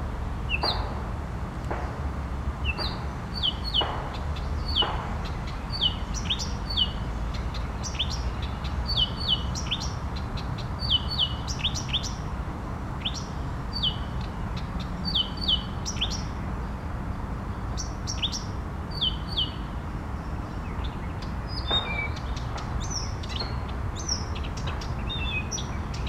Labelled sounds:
Blyth's Reed Warbler (Acrocephalus dumetorum)
- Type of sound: song